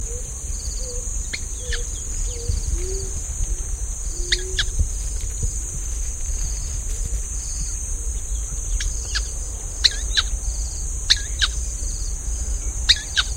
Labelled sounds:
White-browed Crake (Poliolimnas cinereus)
- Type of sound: call
- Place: Mile 21, Freeport, Papua, Indonesia
- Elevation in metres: 25
- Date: 1997-02-10 07:08